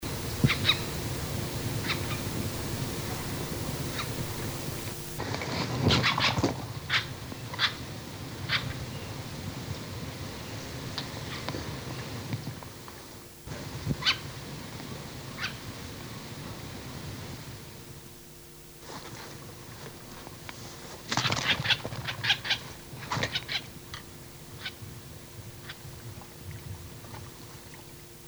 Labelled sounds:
Magellanic Snipe (Gallinago magellanica)
- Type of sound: call
- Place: Santa Cruz: Parque Nacional Los Glaciares, Lago Roca, Argentina
- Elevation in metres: 240
- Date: 1984-02-09
- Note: Several different individuals. Swamp in forest. Thought to be stricklandii at the time